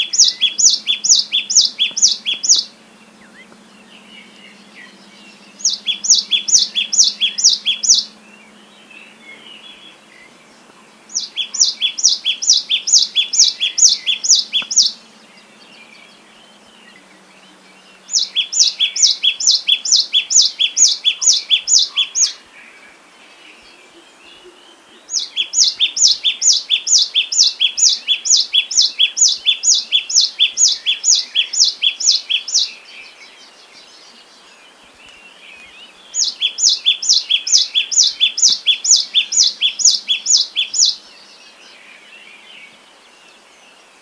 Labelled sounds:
Cinereous Tit (Parus cinereus)
- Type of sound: song